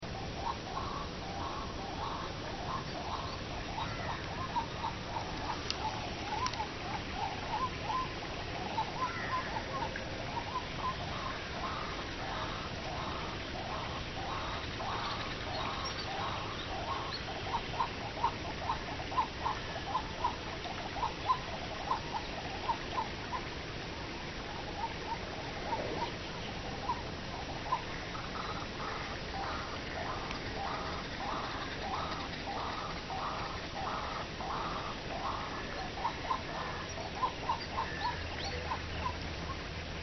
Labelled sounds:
White-breasted Waterhen (Amaurornis phoenicurus)
- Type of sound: call
- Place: Kalapet, Villupuram, Tamil Nadu, India
- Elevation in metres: 30
- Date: 2014-09-08 18:00
- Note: Was the recording modified significantly? No. Habitat: Semi polluted pond surrounded by degraded scrub forest